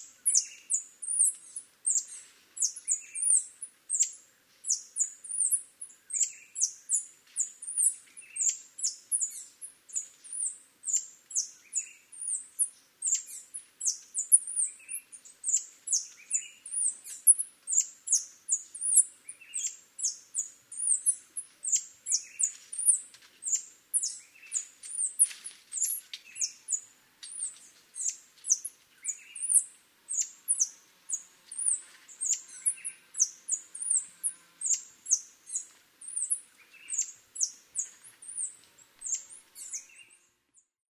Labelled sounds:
Perija Brushfinch (Arremon perijanus)
- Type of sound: song